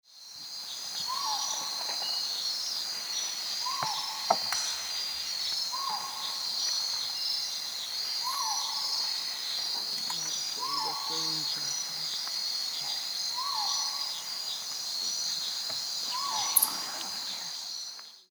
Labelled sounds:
Spectacled Owl (Pulsatrix perspicillata)
- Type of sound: call
- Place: road to the Rio Cuyuni east of Tumeremo, Bolivar, Venezuela
- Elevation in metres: 160
- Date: 2006-12-29 23:30